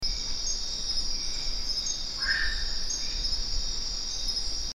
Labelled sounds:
Nankeen Night Heron (Nycticorax caledonicus)
- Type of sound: call
- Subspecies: mandibularis
- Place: Isabel Island - 500m sw of Tiratonga village, Solomon Islands
- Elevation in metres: 500
- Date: 2015-09-22 19:52